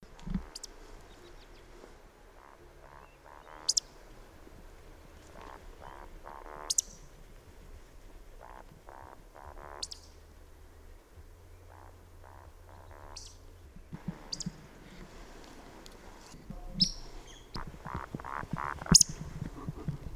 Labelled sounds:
Eurasian Woodcock (Scolopax rusticola)
- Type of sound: flight call
- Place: Sågtorpet, Skärsnäs, Sweden
- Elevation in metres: 90
- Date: 2022-03-31 22:30